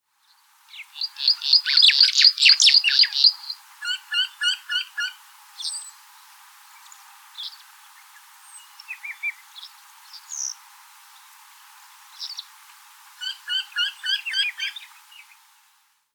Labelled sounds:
Red-throated Wryneck (Jynx ruficollis)
- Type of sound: call
- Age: adult
- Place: JB Marks Local Municipality, Southern DC, North West, South Africa
- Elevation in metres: 1400
- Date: 2020-10-09 08:00
- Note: Calling from trees around abandoned farmhouse